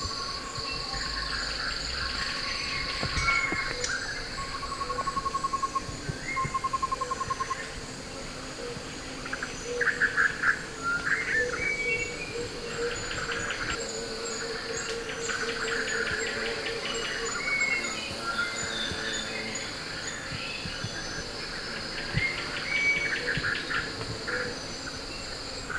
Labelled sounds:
Tanzanian Illadopsis (Illadopsis distans)